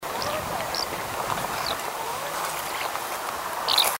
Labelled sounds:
Oriental Skylark (Alauda gulgula)
- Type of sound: call
- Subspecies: vernayi
- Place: Phobjika Valley, Wangdu Phodrang, Bhutan
- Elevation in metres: 2900
- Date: 2012-11-08 13:30
- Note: Several bird seen well here flushing from in front of us and circling round the damp grassy areas of the valley